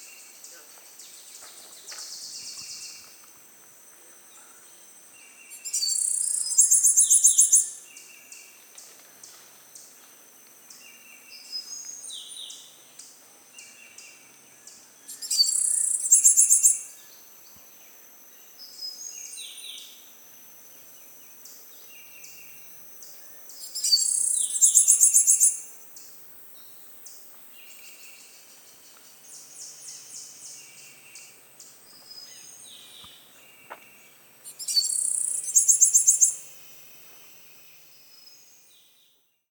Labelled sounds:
Slate-colored Seedeater (Sporophila schistacea)
- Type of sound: song